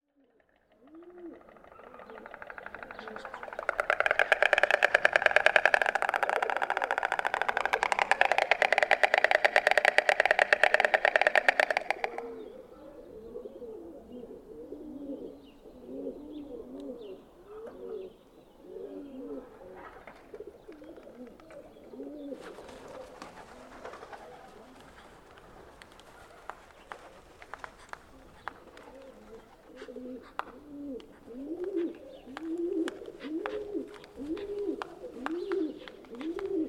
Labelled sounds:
White Stork (Ciconia ciconia)
- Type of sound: bill clapping
- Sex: female, male
- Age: adult
- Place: La Moraña (near San Esteban de Zapardiel), Ávila, Castilla y León, Spain
- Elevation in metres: 800
- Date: 2021-02-07 13:00
- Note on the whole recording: Both birds in the nest and they are clapping together. Nest on church. In the second 00:25 the copulation begins and you can hear little clappings